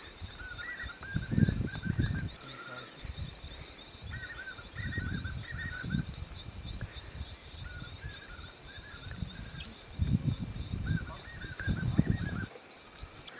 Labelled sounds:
White-eared Puffbird (Nystalus chacuru)
- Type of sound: song
- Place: Parque Estadual da Serra Dourada, Mossâmedes, Goiás, Brazil
- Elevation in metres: 950
- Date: 2023-12-23 9:02